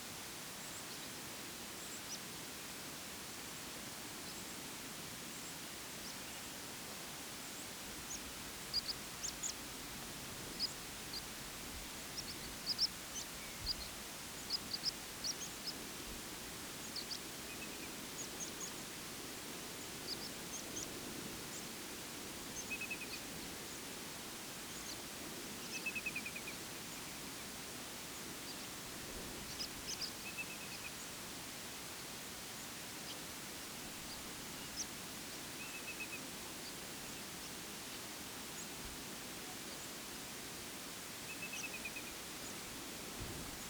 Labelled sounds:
Meadow Pipit (Anthus pratensis)